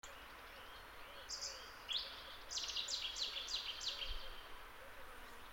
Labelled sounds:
Cetti's Warbler (Cettia cetti)
- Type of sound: song
- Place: río jándula, sierra de andújar, jaén, andalucía, Spain
- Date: 2017-03-17